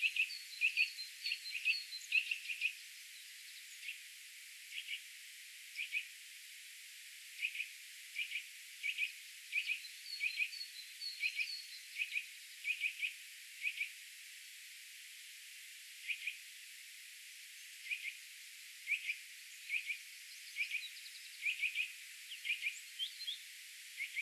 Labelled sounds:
Eurasian Nuthatch (Sitta europaea)